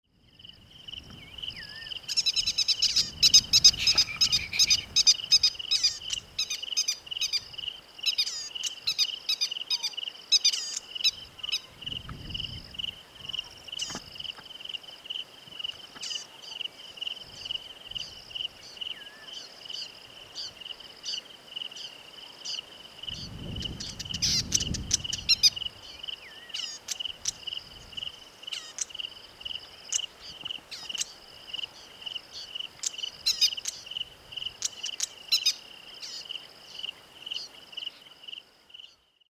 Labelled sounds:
Rock-loving Cisticola (Cisticola emini)
- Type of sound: call
- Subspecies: emini
- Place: Gembe Hills, Kenya
- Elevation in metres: 1500
- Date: 2017-11-27 09:40
- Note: Very local in this area among much more numerous C. woosnami. Aggressive response to playback of C. e. petrophilus from Nigeria (XC18903)